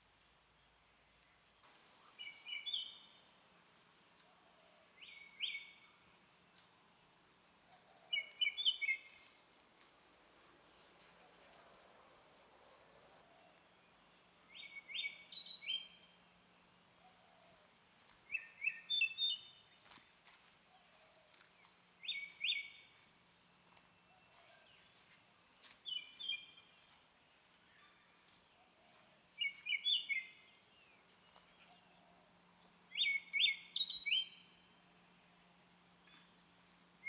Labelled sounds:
Japanese Thrush (Turdus cardis)
- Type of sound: song